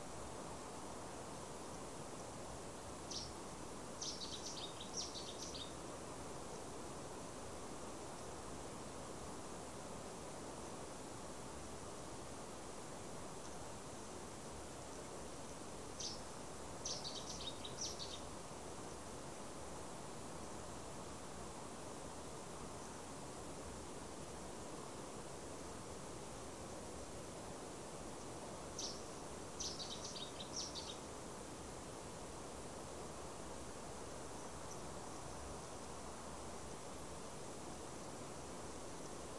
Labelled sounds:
Cetti's Warbler (Cettia cetti)
- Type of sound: song